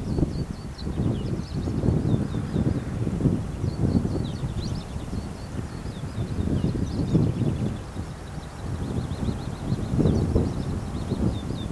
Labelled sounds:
Eurasian Skylark (Alauda arvensis)
- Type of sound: song